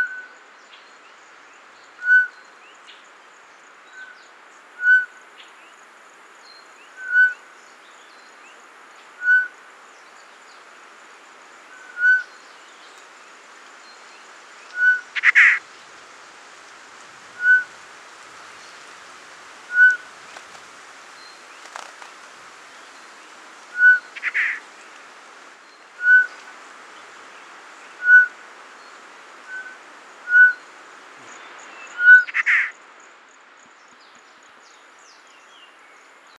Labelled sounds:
Woodward's Batis (Batis fratrum)
- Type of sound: song